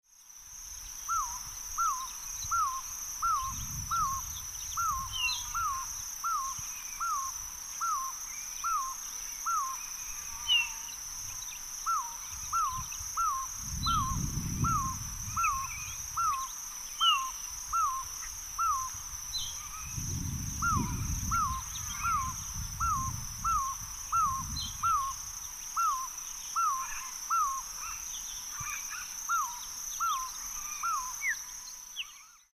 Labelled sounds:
Long-tailed Ground Dove (Uropelia campestris)
- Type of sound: duet, song
- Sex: female, male
- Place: Caiapônia, Goiás, Brazil
- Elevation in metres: 700
- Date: 2015-06-06 11:00